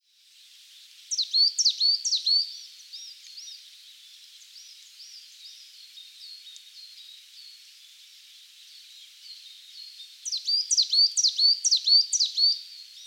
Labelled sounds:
Coal Tit (Periparus ater)
- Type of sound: song
- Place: Hochtaunuskreis (near Königstein im Taunus), Darmstadt, Hessen, Germany
- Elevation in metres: 600
- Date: 2019-01-20 10:30